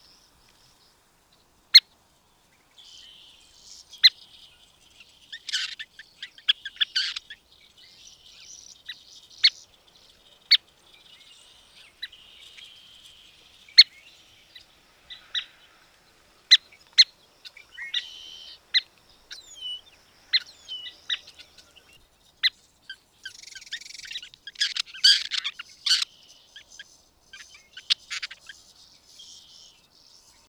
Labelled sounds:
Scissor-tailed Flycatcher (Tyrannus forficatus)
- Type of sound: call